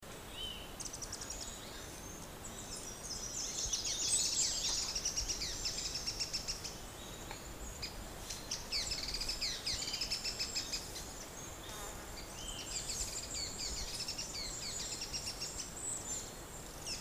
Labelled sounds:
Spot-fronted Swift (Cypseloides cherriei)
- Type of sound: flight call
- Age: adult
- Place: Mindo, Pichincha, Ecuador
- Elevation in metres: 2050
- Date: 2020-02-01 09:00